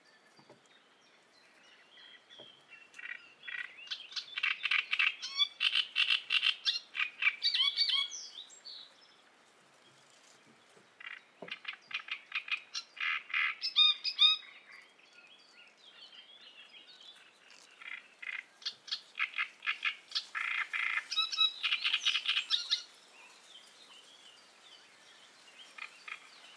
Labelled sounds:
Great Reed Warbler (Acrocephalus arundinaceus)
- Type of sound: song